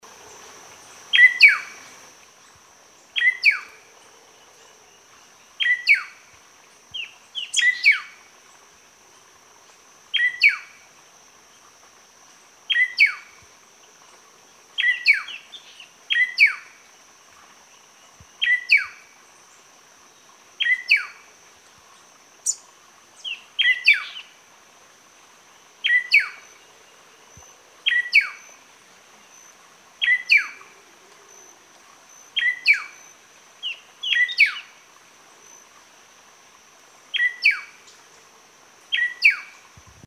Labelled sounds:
Rosy Thrush-tanager (Rhodinocichla rosea)
- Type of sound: song
- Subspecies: beebei
- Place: Minca, Santa Marta Mountains, Magdalena, Colombia
- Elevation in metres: 750
- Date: 2014-03-25 11:30